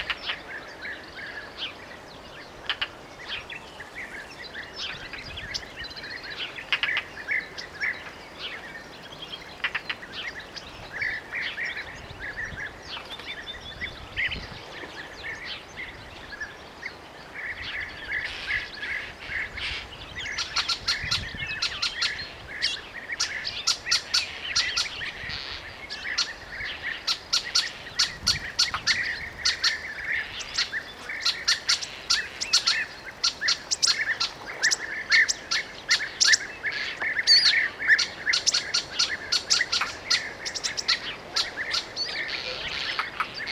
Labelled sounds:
European Roller (Coracias garrulus)